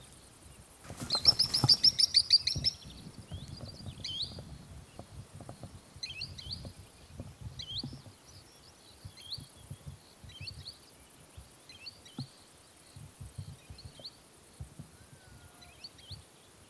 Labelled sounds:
Green Sandpiper (Tringa ochropus)
- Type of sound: call, flight call
- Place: Arrondissement de Château-Gontier (near Maisoncelles-du-Maine), Mayenne, Pays de la Loire, France
- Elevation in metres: 100
- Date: 2021-07-03 21:00